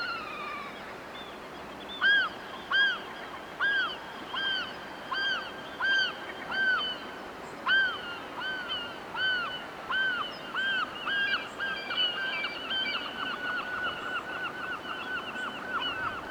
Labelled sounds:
European Herring Gull (Larus argentatus)
- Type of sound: nocturnal flight call